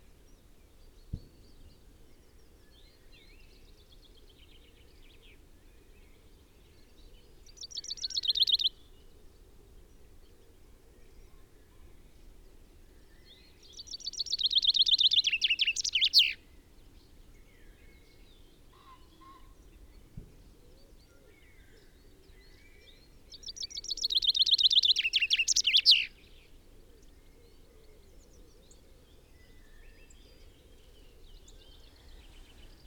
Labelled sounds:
Common Chaffinch (Fringilla coelebs)
- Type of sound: song